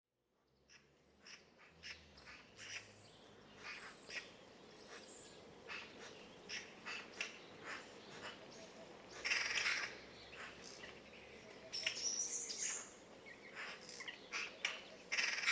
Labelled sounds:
Eurasian Magpie (Pica pica)
- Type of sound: call
- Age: adult
- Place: Arrondissement de Toulouse (near Cornebarrieu), Haute-Garonne, Occitanie, France
- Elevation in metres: 160
- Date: 2023-05-01 07:34
- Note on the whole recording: Chattered hassles in a group of Magpies - Tracasseries jacassées d'un groupe de Pies bavardes